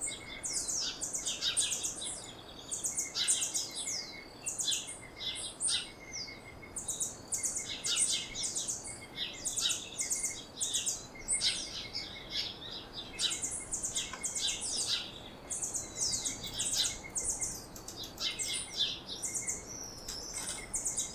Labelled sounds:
Glittering-throated Emerald (Chionomesa fimbriata)
- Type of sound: song